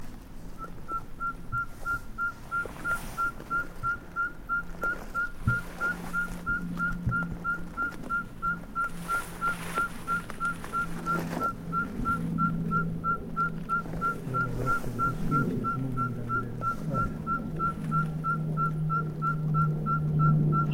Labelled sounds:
Andean Pygmy Owl (Glaucidium jardinii)
- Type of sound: song
- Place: Cerro Acanama, near radio towers. Saraguro, Saraguro, Loja, Ecuador
- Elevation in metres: 3300
- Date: 2020-01-26 16:50
- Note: Part of a long song. After playback